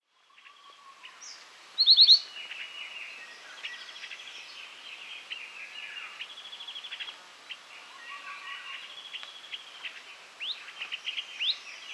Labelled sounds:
Grey-chinned Minivet (Pericrocotus solaris)
- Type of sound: song
- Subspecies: rubrolimbatus
- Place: Doi Lang West Slope, Doi Pha Hom Pok National Park, Fang, Chiang Mai, Thailand
- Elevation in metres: 1700
- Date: 2019-02-24 08:47